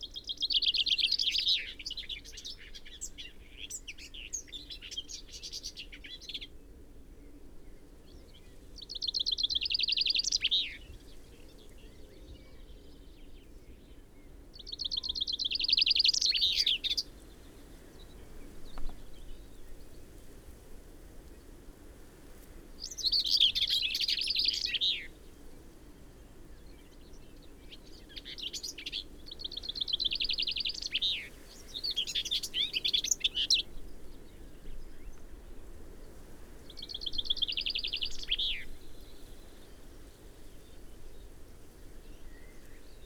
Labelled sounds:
Common Chaffinch (Fringilla coelebs)
- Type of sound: song
- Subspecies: coelebs
- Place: Ryedale District, (near Weaverthorpe), North Yorkshire, England, United Kingdom
- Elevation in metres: 100
- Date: 2022-05-11 05:55